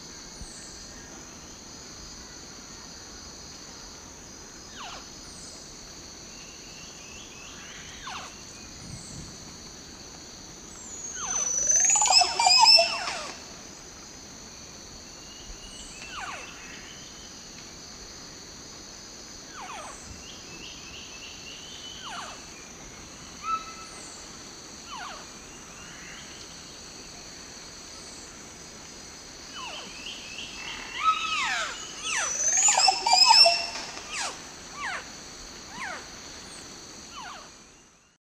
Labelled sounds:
Green Oropendola (Psarocolius viridis)